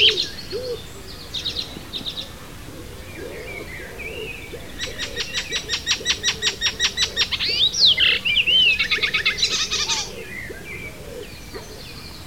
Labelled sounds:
Icterine Warbler (Hippolais icterina)
- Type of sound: song